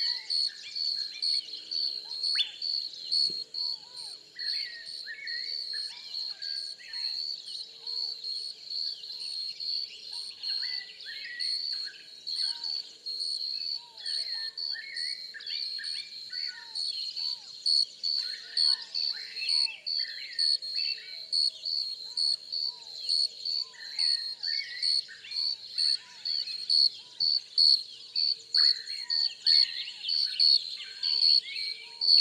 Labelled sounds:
Rufous-backed Thrush (Turdus rufopalliatus)
- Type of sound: song